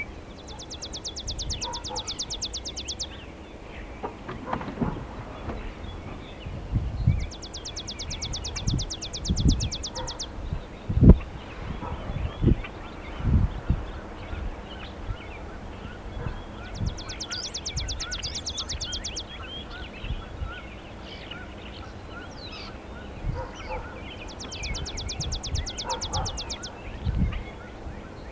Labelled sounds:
Chipping Sparrow (Spizella passerina)
- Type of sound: song
- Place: Michigan, Monroe County, United States
- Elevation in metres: 185
- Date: 2007-05-07